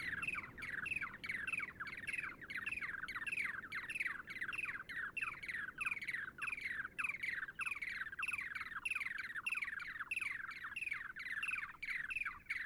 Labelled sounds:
Yellow-breasted Barbet (Trachyphonus margaritatus)
- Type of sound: song